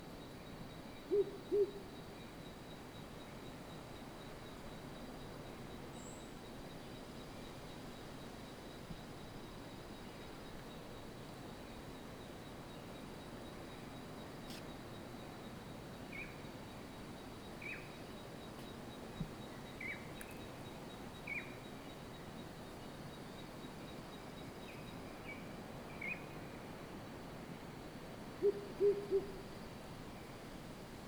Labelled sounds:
Vanuatu Imperial Pigeon (Ducula bakeri)
- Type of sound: call
- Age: adult
- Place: Espiritu Santo (near Nokowula), Sanma Province, Vanuatu
- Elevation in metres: 1300
- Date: 2021-08-29 6:36